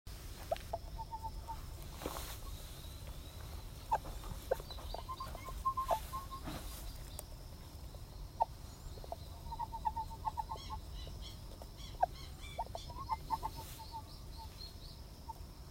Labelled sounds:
White-necked Petrel (Pterodroma cervicalis)
- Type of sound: call
- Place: Phillip Island, Norfolk Island National Park, Australia
- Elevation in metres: 140
- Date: 2019-03-28 22:46
- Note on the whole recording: This is a long interaction between two courting White-necked Petrels. These are courtship calls made by both individuals in a pair of White-necked Petrels courting at a nest site on Phillip Island, Norfolk Island National Park. The male is making the guttural growling call and the female harshly chatters periodically throughout the recording. These birds were presumably prospecting and nest-making for the next breeding season since they had not attempted laying in the current season